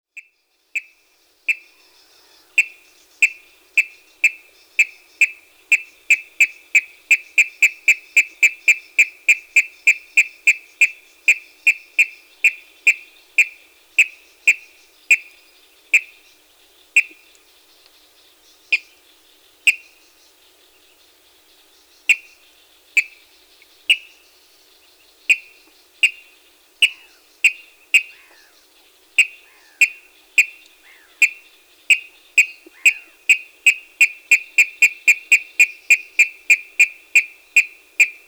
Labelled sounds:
Water Rail (Rallus aquaticus)
- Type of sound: song
- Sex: male
- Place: Hornborgasjön, Västra Götaland, Sweden
- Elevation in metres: 120
- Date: 1969-06-07 00:00